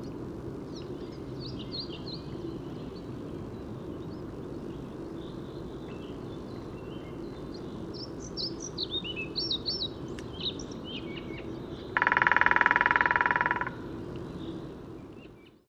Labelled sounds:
Grey-headed Woodpecker (Picus canus)
- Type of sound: drumming